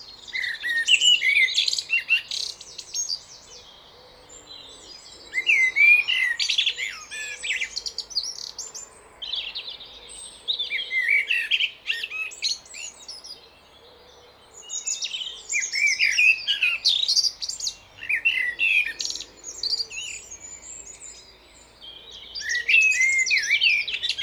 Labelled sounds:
Common Blackbird (Turdus merula)